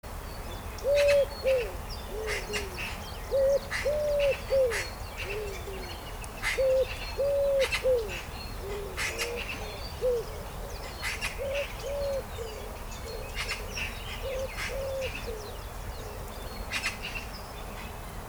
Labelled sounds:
Common Wood Pigeon (Columba palumbus)
- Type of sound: song
- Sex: male
- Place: Temirlan, Ordabasy District, South Kazakhstan, Kazakhstan
- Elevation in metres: 280
- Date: 2014-05-15 06:30